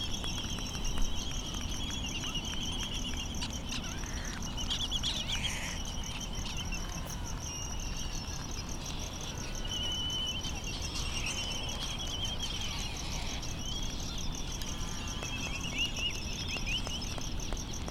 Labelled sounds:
Laysan Albatross (Phoebastria immutabilis)